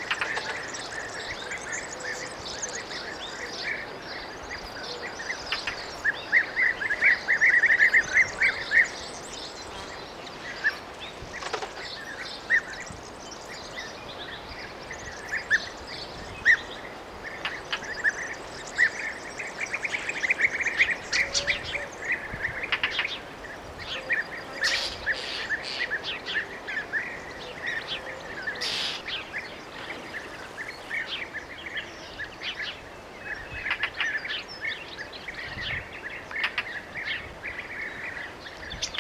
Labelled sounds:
European Roller (Coracias garrulus)